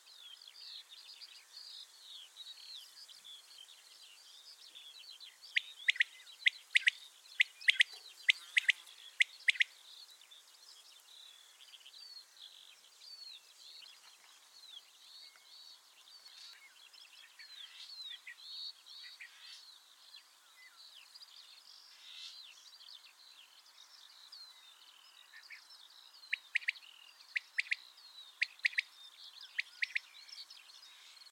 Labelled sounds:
Common Quail (Coturnix coturnix)
- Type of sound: song